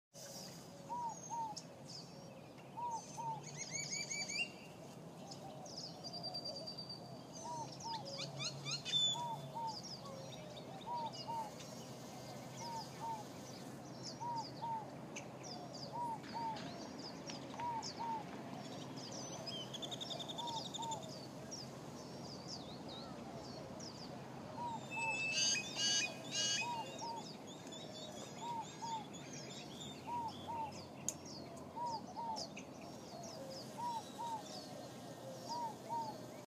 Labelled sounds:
Inca Dove (Columbina inca)
- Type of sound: song
- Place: Lake Havasu City, Mohave County, Arizona, United States
- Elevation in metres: 140
- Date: 2015-05-01 08:00
- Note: Bird was in a tree about 10ft above me in a city park, hence the ambient noise in the background and the non-stop grackle song. It flushed into the tree as we walked by so its singing may have been related to our presence